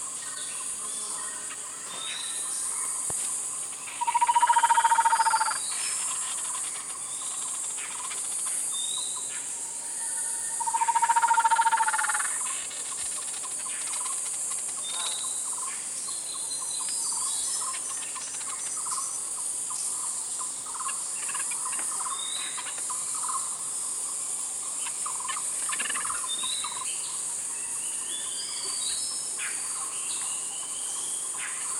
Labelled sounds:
Chestnut-winged Babbler (Cyanoderma erythropterum)
- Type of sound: call